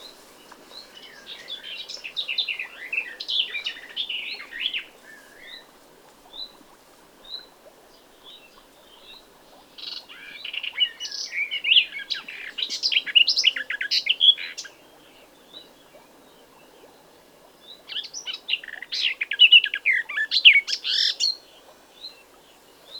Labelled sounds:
Garden Warbler (Sylvia borin)
- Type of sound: song
- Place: Frossay, Loire-Atlantique, Pays de la Loire, France
- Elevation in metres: 0
- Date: 2017-06-04 09:00